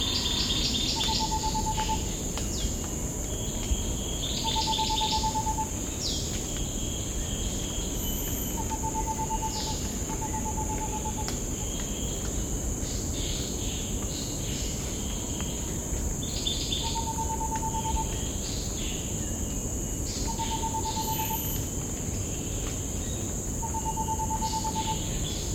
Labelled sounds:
Chestnut-winged Babbler (Cyanoderma erythropterum)
- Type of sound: song
- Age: adult
- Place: Mandai Track 7, Singapore
- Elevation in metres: 10
- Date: 2021-06-19 09:53